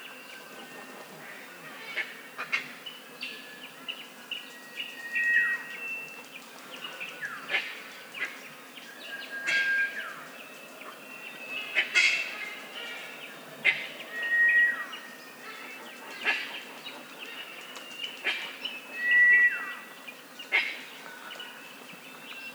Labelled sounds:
White-thighed Hornbill (Bycanistes albotibialis)
- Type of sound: call